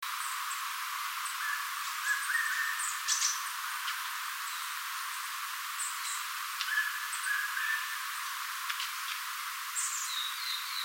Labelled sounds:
Canada Jay (Perisoreus canadensis)
- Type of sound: call
- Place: Mt St. Helens Forest Learning Center, Cowlitz County, Washington, United States
- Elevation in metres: 800
- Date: 2020-10-04 12:27